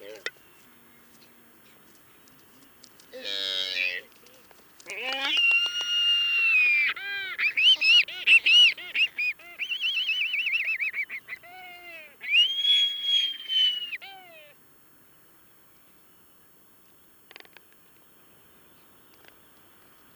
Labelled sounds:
Black-footed Albatross (Phoebastria nigripes)
- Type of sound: call